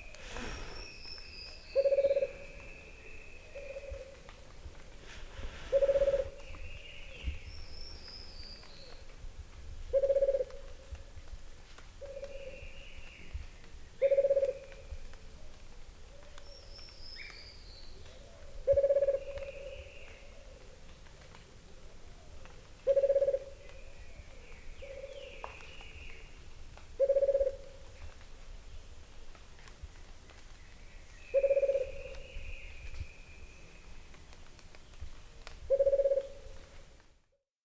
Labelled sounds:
Rufous-capped Motmot (Baryphthengus ruficapillus)
- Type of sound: song